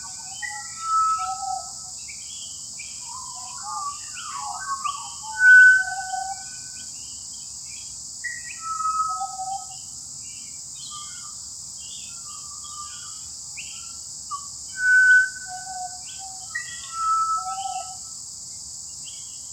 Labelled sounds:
Pied Butcherbird (Cracticus nigrogularis)
- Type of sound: song